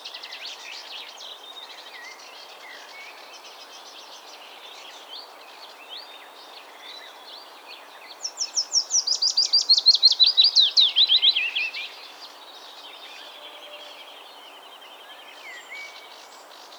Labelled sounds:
Willow Warbler (Phylloscopus trochilus)
- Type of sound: song